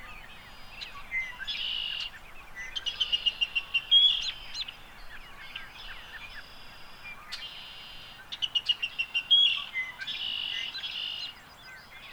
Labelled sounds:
Virginia Rail (Rallus limicola)
- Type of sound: call